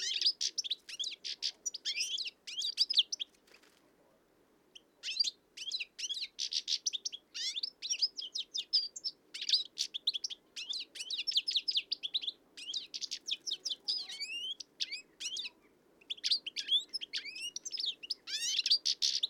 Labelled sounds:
European Goldfinch (Carduelis carduelis)